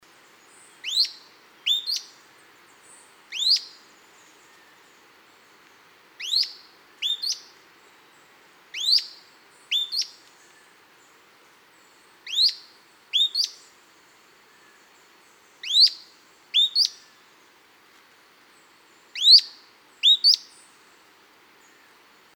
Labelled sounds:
Grey-bellied Spinetail (Synallaxis cinerascens)
- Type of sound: song
- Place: Macaé de Cima, Nova Friburgo, RJ, Brazil
- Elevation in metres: 950
- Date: 2001-03-12 08:23
- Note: montane forest - low down in open undergrowth beside road - bird whose call was recorded in XC80878, after playback of that recording